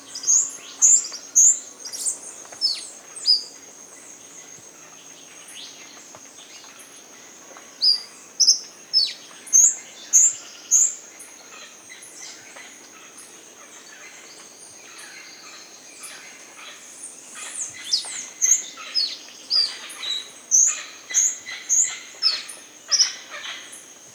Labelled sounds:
Scaly-breasted Hummingbird (Phaeochroa cuvierii)
- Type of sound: song
- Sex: male
- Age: adult
- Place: La Virgen, Sarapiqui, Heredia Province, Costa Rica
- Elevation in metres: 190
- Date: 2024-02-05 06:30